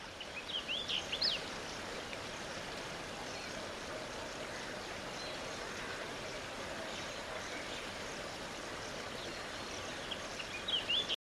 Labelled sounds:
Yellow-eyed Babbler (Chrysomma sinense)
- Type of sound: call
- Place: Bidhan Park, Durgapur, Bardhaman, West Bengal, India
- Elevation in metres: 80
- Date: 2013-06-30 2:12